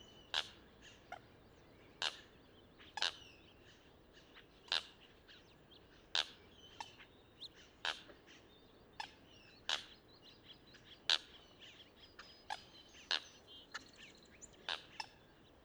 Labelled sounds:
American Coot (Fulica americana)
- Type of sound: call